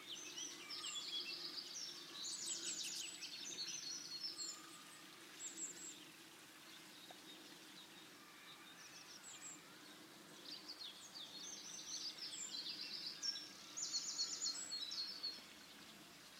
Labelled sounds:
Eurasian Wren (Troglodytes troglodytes)
- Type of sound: call
- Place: 01630 Sergy, France
- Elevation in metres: 550
- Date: 2012-03-23 11:00